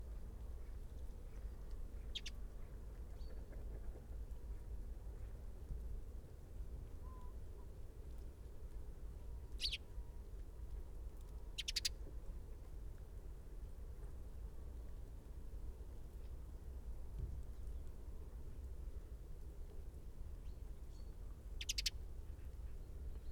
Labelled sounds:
Eurasian Tree Sparrow (Passer montanus)
- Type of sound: call
- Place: Ryedale District (near West Heslerton), North Yorkshire, England, United Kingdom
- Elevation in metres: 170
- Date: 2017-01-18 08:42